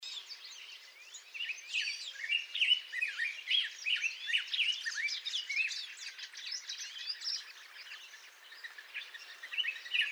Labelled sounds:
Black-headed Grosbeak (Pheucticus melanocephalus)
- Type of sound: song
- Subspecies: melanocephalus
- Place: Portal, Arizona, United States
- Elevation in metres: 1400
- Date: 2015-05-06 06:36
- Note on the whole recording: probably a local breeder, possibly the same as recorded earlier today